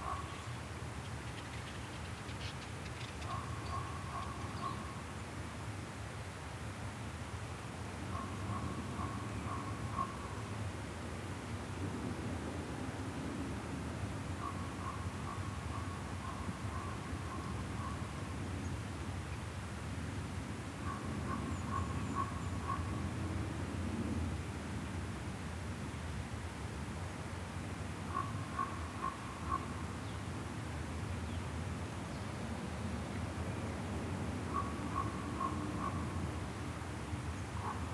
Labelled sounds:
Northern Raven (Corvus corax)